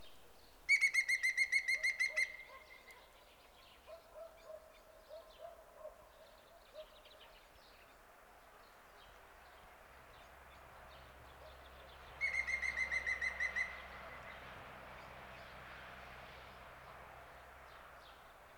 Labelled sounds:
Levaillant's Woodpecker (Picus vaillantii)
- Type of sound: song
- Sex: male
- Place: Near Asni, Morocco
- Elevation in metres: 1200
- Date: 2015-02-15 09:15
- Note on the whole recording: Adult male calling from a roadside eucalyptus tree near a rural village. Secondary habitats with orchards and groves. No editing of the recording done, natural pauses left